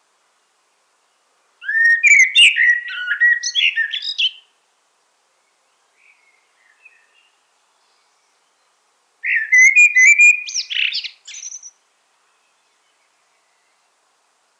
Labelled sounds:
Common Blackbird (Turdus merula)
- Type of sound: song